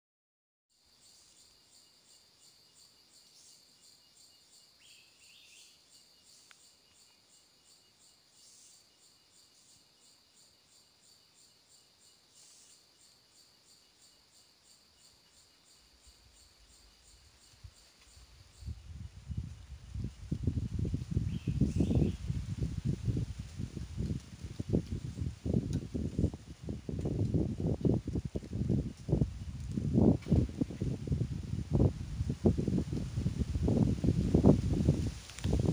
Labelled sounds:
Araripe Manakin (Antilophia bokermanni)
- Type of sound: song
- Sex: male
- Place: Fonte Água Grande, Crato, Ceará, Brazil
- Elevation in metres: 750
- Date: 2018-11-22 11:00